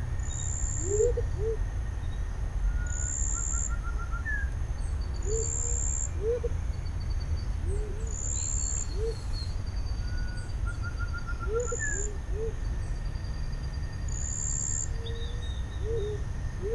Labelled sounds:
Whooping Motmot (Momotus subrufescens)
- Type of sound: song